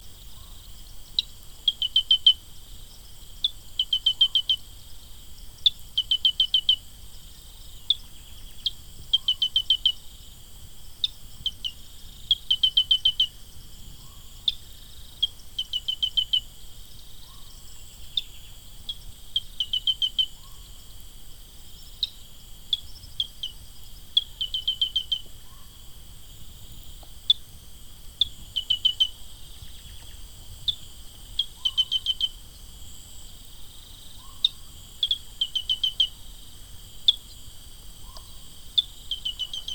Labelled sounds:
Grey-breasted Crake (Laterallus exilis)
- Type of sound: call
- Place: Cucuy road north of Sao Gabriel da Cachoeira, Amazonas, Brazil
- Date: 2006-07-20 17:30
- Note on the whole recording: ID certainty 100%. (Archiv. tape 392 side B track 35 seq. B)